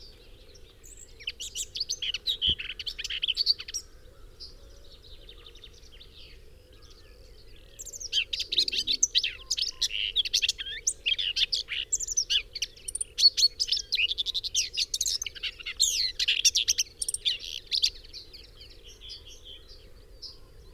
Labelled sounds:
Common Whitethroat (Curruca communis)
- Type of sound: song
- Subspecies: communis
- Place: Ryedale District (near Helperthorpe), North Yorkshire, England, United Kingdom
- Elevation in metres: 80
- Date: 2018-05-07 05:15